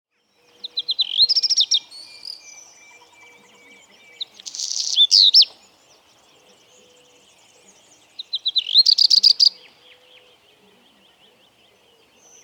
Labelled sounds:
Black Redstart (Phoenicurus ochruros)
- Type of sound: song
- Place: Cordes-sur-Ciel, Tarn, Occitanie, France
- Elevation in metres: 280
- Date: 2022-06-04 07:20
- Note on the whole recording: High-pass filtered. hd-p2 + pro mini parabolic + pluggy em172